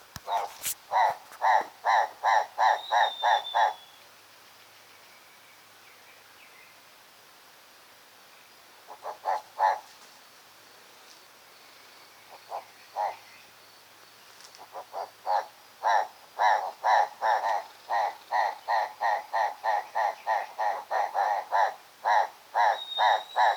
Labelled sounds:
Hartlaub's Turaco (Tauraco hartlaubi)
- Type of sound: song
- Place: Naro Moru River Lodge, Naro Moru, Laikipia, Kenya
- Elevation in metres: 2000
- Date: 2016-02-02 18:00
- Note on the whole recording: Recorded using Nokia Lumia 650 with Audio Recorder HiFi app. Two Hartlaub's turacos reacting to a juvenile Shikra (high-pitched whistle in background), which flew in on an attempt on one of the turacos. The shikra stayed perched, occasionally making half-hearted attempts at the turacos, which continued singing(?) and making other sounds in response